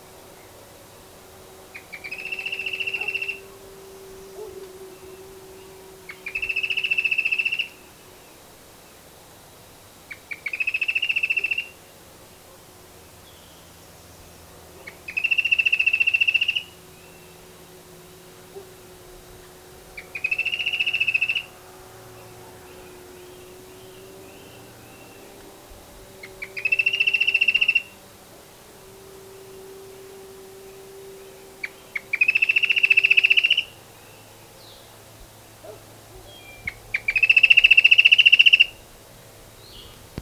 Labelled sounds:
Trilling Gnatwren (Ramphocaenus melanurus)
- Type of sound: song